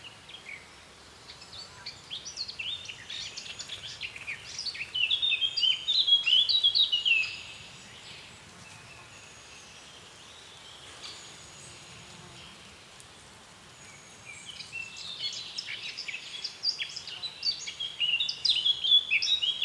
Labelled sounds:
Eurasian Blackcap (Sylvia atricapilla)
- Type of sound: song